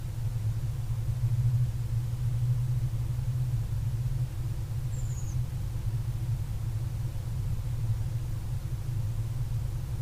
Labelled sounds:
Redwing (Turdus iliacus)
- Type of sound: nocturnal flight call
- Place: Roosendaal, Roosendaal, Noord-Brabant, Netherlands
- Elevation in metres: 10
- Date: 2020-11-14 22:48